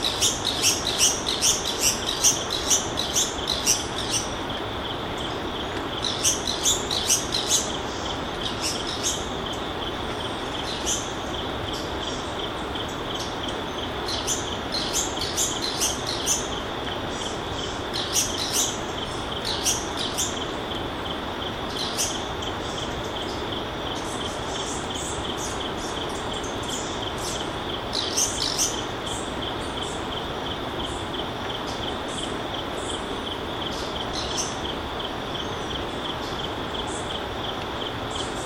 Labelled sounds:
Crested Ant Tanager (Habia cristata)
- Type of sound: call